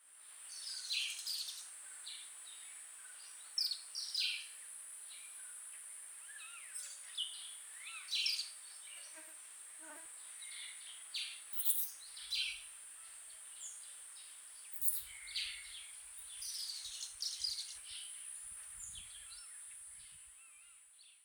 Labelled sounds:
African Palm Swift (Cypsiurus parvus)
- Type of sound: call
- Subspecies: parvus
- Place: Wassadou, Tambacounda, Senegal
- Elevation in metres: 10
- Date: 2018-06-16 11:30
- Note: 3-4 birds flying low between Borassus palm trees